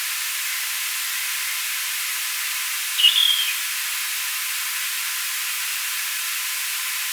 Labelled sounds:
Water Rail (Rallus aquaticus)
- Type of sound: nocturnal flight call
- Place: Great Britain (near Ipswich), Suffolk, England, United Kingdom
- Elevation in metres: 30
- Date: 2021-02-28 01:30
- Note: Nocturnal call